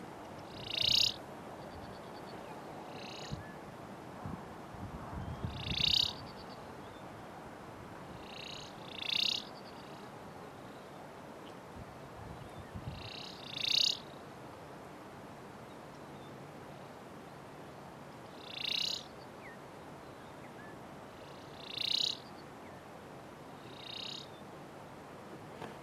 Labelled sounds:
Wailing Cisticola (Cisticola lais)
- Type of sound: call
- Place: Grahamstown, Western District, Eastern Cape, South Africa
- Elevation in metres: 700
- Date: 2017-12-31 09:30
- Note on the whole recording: Bird seen and heard calling from a dead bush near some bracken on a hillside